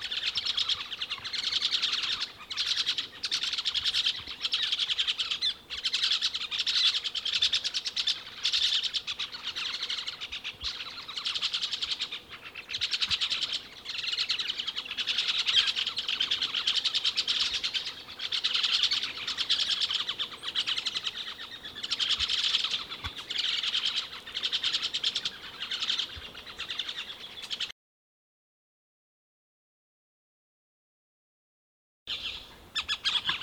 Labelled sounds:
Andean Parakeet (Bolborhynchus orbygnesius)
- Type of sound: call